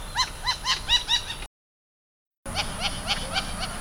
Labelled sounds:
Wattled Jacana (Jacana jacana)
- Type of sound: call
- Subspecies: hypomelaena
- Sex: female
- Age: adult
- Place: Soná, Soná, Provincia de Veraguas, Panama
- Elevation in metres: 50
- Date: 2015-08-04 09:30
- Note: This jacana was female, visually determined by obvious sexual size dimorphism. Bouts from this individual have been condensed into a single file with 1 second of silence between bouts